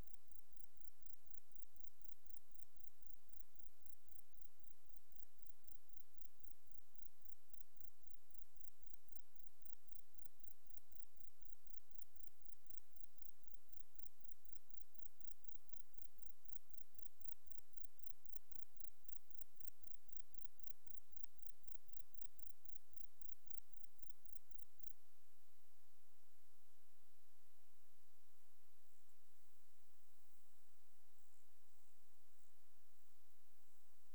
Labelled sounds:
Grey Bush-Cricket (Platycleis albopunctata)
- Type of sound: calling song